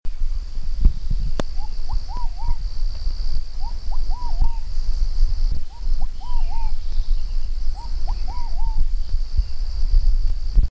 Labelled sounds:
Ruddy Pigeon (Patagioenas subvinacea)
- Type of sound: song
- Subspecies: berlepschi
- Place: Mindo, Pichincha, Ecuador
- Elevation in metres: 1300
- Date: 2003-03-10 6:30